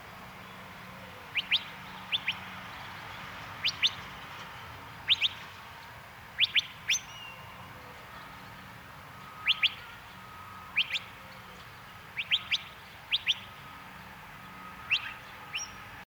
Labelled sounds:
Curve-billed Thrasher (Toxostoma curvirostre)
- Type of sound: call